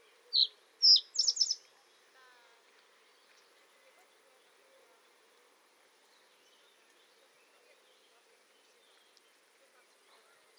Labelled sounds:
Common Reed Bunting (Emberiza schoeniclus)
- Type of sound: song